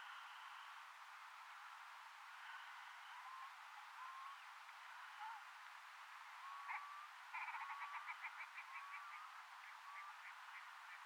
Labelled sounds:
Eurasian Curlew (Numenius arquata)